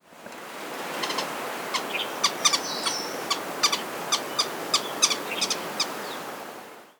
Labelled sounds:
Rufous-tailed Hummingbird (Amazilia tzacatl)
- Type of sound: call
- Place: Hornito, Gualaca, Provincia de Chiriquí, Panama
- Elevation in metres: 1200
- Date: 2020-03-17 16:00